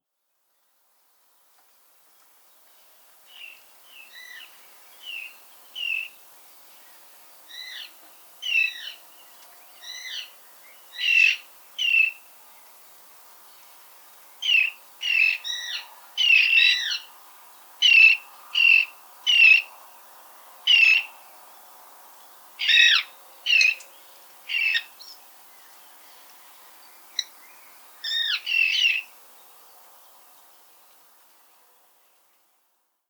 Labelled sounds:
Common Tern (Sterna hirundo)
- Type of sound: flight call
- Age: adult, juvenile
- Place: Ida Gerhard, Netherlands
- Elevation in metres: 10
- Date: 2021-07-20 05:35